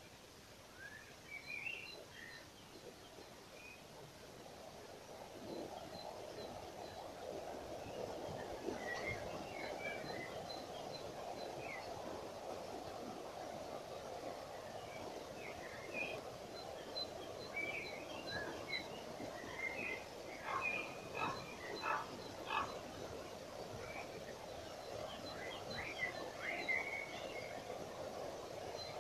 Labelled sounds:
Northern Raven (Corvus corax)
- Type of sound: call